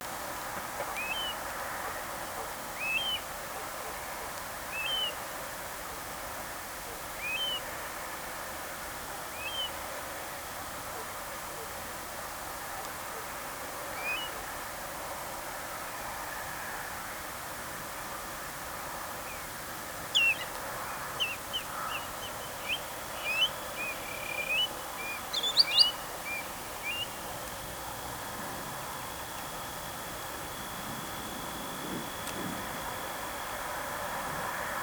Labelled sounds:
Eurasian Stone-curlew (Burhinus oedicnemus)
- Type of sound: call, flight call
- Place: Cabanas de Tavira (near Cabanas), Tavira, Faro, Portugal
- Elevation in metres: 0
- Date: 2018-11-09 18:07